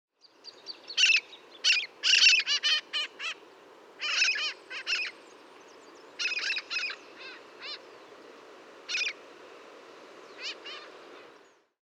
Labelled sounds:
Mitred Parakeet (Psittacara mitratus)
- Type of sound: call
- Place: Potreros de Yala, Jujuy, Argentina
- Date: 2013-10-19 07:00